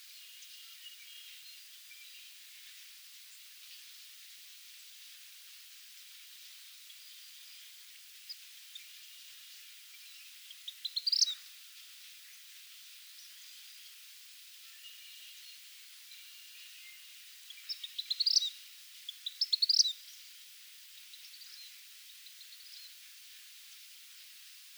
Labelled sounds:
Vermilion Flycatcher (Pyrocephalus obscurus)